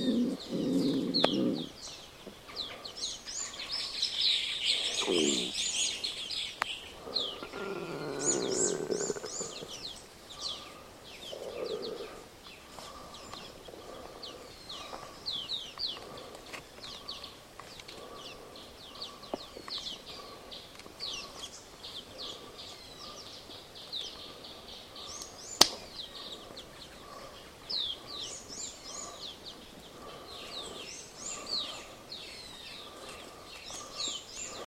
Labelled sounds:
Moheli Bulbul (Hypsipetes moheliensis)
- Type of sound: call